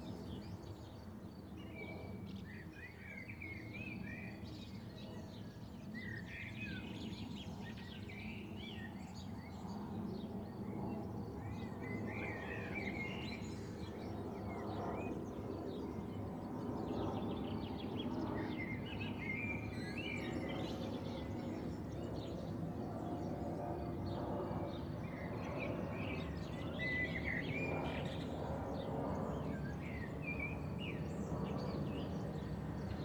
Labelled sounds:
Common Blackbird (Turdus merula)
- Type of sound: song